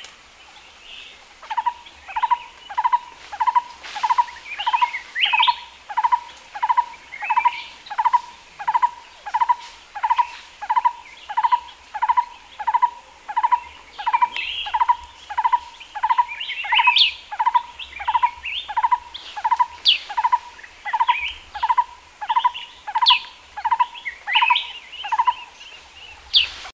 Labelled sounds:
Green-eared Barbet (Psilopogon faiostrictus)
- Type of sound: song